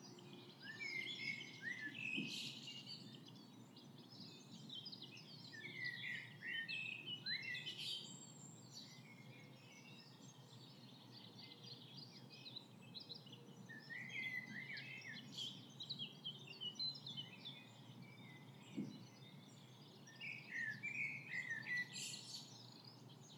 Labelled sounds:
Common Blackbird (Turdus merula)
- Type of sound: song